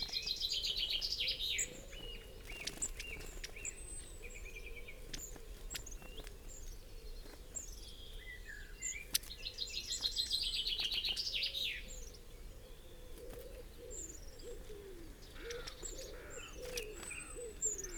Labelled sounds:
Long-tailed Tit (Aegithalos caudatus)
- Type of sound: call